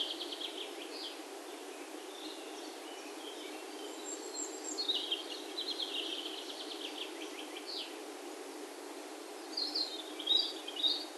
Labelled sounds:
European Robin (Erithacus rubecula)
- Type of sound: song